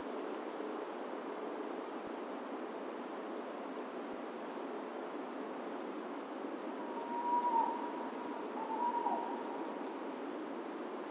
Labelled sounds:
Tawny Owl (Strix aluco)
- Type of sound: call